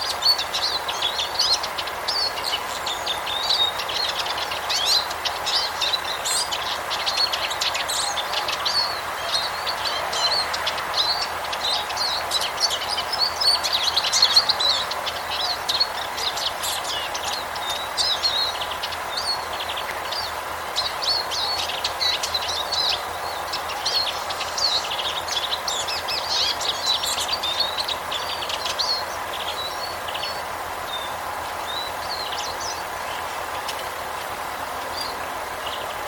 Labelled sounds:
Eurasian Siskin (Spinus spinus)
- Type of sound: song